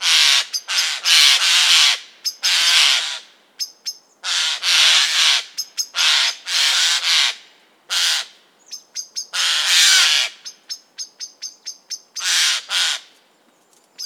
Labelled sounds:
Common Blackbird (Turdus merula)